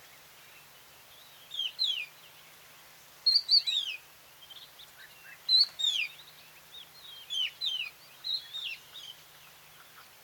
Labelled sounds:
Crested Lark (Galerida cristata)
- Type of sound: flight call
- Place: Córdoba (near Santa Cruz), Córdoba, Andalucía, Spain
- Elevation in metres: 280
- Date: 2022-07-06